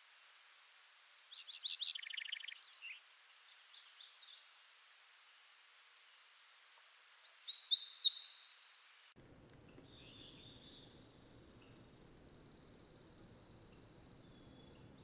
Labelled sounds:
Magnolia Warbler (Setophaga magnolia)
- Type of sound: song